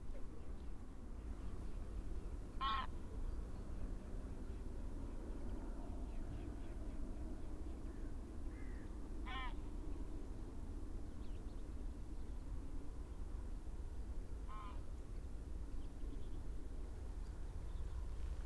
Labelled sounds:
Greylag Goose (Anser anser)
- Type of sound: flight call
- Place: Ryedale (near West Lutton), North Yorkshire, England, United Kingdom
- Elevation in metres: 100
- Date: 2015-01-27 08:36
- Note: Greylag flight call ... not filtered ... parabolic